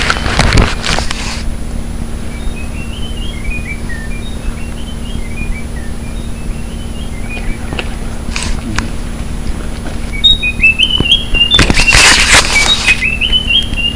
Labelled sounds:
Munchique Wood Wren (Henicorhina negreti)
- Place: El Carmen de Atrato, Chocó, Colombia
- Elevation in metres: 2700
- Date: 2012-06-17 08:00